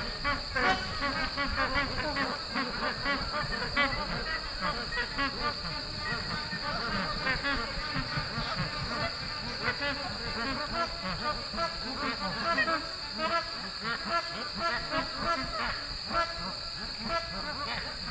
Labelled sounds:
Magpie Goose (Anseranas semipalmata)
- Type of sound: call